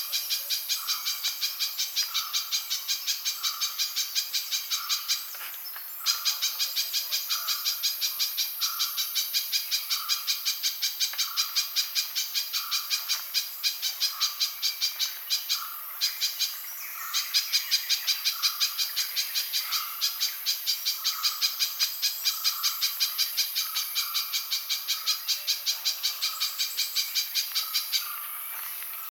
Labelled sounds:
Little Spiderhunter (Arachnothera longirostra)
- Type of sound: call